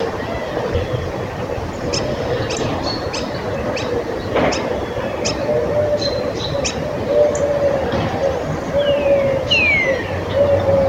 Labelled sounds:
Common Starling (Sturnus vulgaris)
- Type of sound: song
- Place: Legnaro, Provincia di Padova, Veneto, Italy
- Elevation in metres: 10
- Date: 2023-02-22 07:30